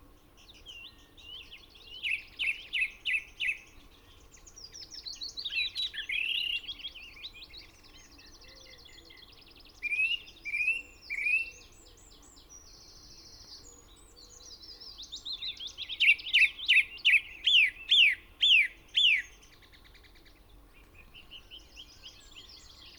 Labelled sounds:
Song Thrush (Turdus philomelos)
- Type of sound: song